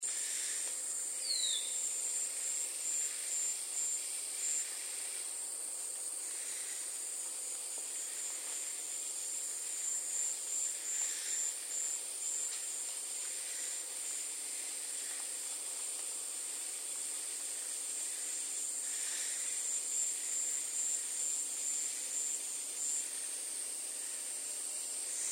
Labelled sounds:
Wire-tailed Manakin (Pipra filicauda)
- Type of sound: call
- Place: Sacha Lodge, Sucumbios, Ecuador
- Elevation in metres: 250
- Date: 2007-02-14 12:00
- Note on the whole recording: Response to playback from an adult male (others in background) perched about 2-4m up in dense understory of humid transitional forest. At least three individuals about, some giving 'wee?' call as well